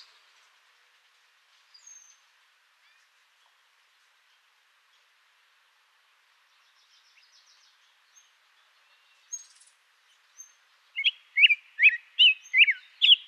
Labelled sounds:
Black-headed Grosbeak (Pheucticus melanocephalus)